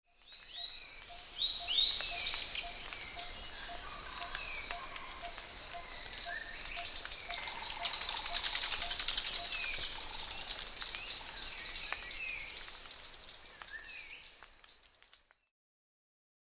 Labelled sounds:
Philippine Hanging Parrot (Loriculus philippensis)
- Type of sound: call
- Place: Hamut, Baliuag, Sierra Madre Mountains, Luzon, Philippines
- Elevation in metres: 800